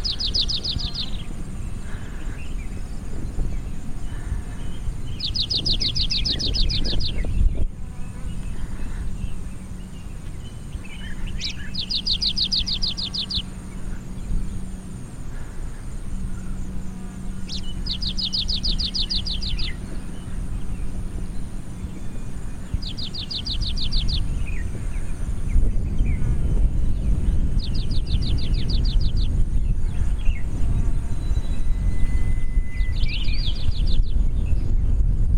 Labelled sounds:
Richard's Pipit (Anthus richardi)